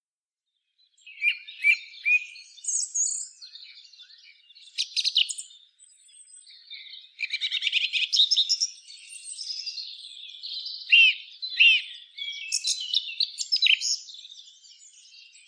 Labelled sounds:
Song Thrush (Turdus philomelos)
- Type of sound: song
- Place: Albé, Bas-Rhin, Alsace, France
- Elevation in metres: 360
- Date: 2015-04-10 06:53